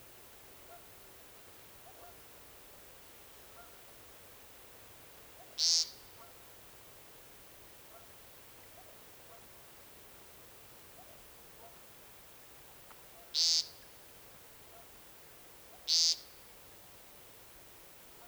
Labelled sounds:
American Woodcock (Scolopax minor)
- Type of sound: song
- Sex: male
- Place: Point Pelee National Park (near Wheatley), Essex County, Ontario, Canada
- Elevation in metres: 180
- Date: 2023-05-15 21:00
- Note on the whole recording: Displaying male